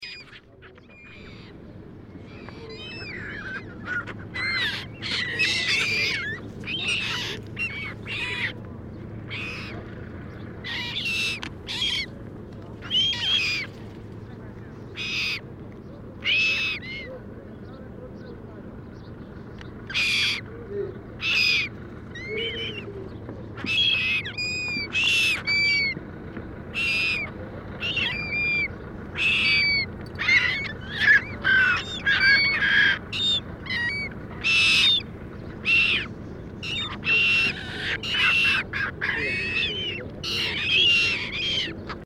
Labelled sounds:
Slender-billed Gull (Chroicocephalus genei)
- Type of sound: call
- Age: adult, juvenile
- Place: Tubli, Muḥāfaẓat al-ʿĀṣimah, Bahrain
- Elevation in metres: 0
- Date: 2021-04-07 09:00